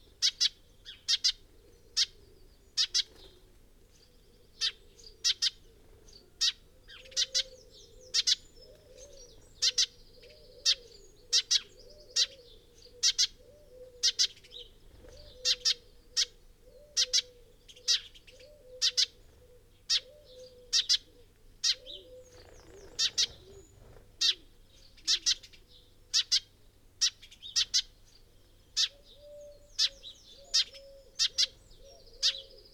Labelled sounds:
Eurasian Tree Sparrow (Passer montanus)
- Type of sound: call